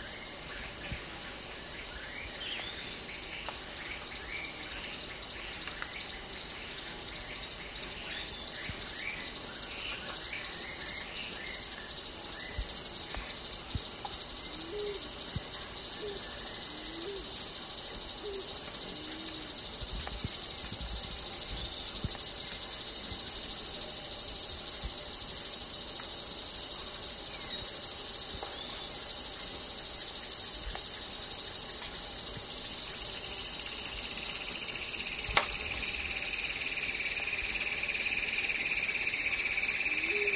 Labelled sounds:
Plain-brown Woodcreeper (Dendrocincla fuliginosa)
- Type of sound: song